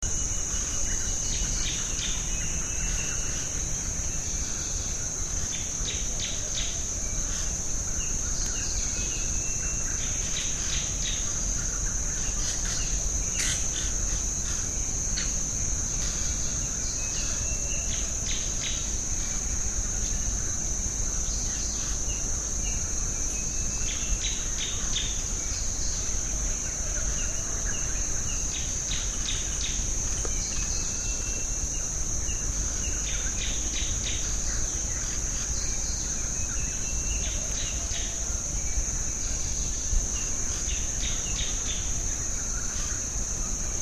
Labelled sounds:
Yellow-crested Woodpecker (Chloropicus xantholophus)
- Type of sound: call, contact calls and drilling
- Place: hrs Kenya Kakamega Forest Reserve
- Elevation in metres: 1600
- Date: 2012-04-09 07:40